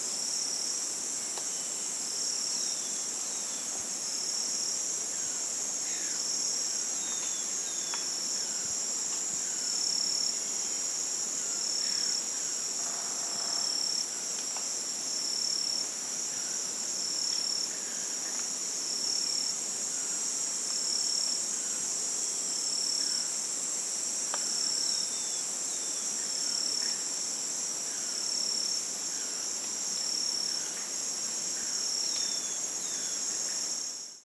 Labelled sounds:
White-plumed Antbird (Pithys albifrons)